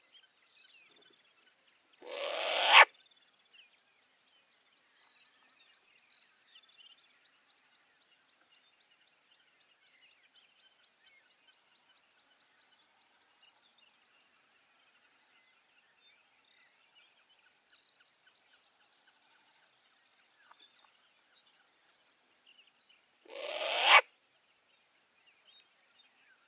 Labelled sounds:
Short-eared Owl (Asio flammeus)
- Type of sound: call
- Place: Lawki Swamp, Biebrza NP, Gm. Trzcianne, moniecki, podlaskie, Poland
- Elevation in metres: 100
- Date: 2020-06-21 5:15
- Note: open swamp, automatic record, probably female